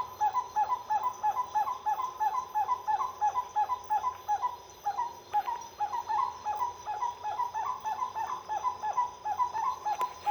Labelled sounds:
Spot-winged Wood Quail (Odontophorus capueira)